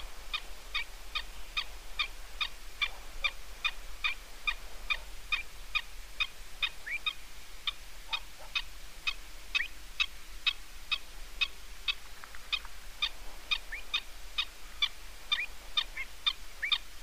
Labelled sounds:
Black-winged Stilt (Himantopus himantopus)
- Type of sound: call